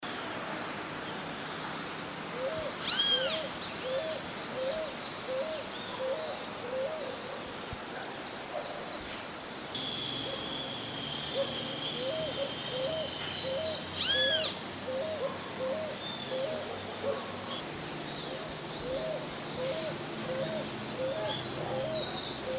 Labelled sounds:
Picui Ground Dove (Columbina picui)
- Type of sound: song
- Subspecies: picui
- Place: San Salvador de Jujuy, Jujuy, Argentina
- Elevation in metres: 1500
- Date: 2009-03-14
- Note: Around a town in open habitat